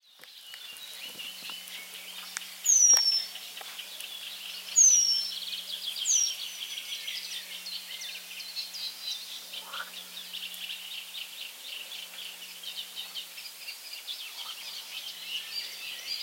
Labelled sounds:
Eurasian Penduline Tit (Remiz pendulinus)
- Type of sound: call
- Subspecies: pendulinus
- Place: Nové Mlýny middle reservoir, South Moravia, Czech Republic
- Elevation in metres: 170
- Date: 2016-05-20 10:00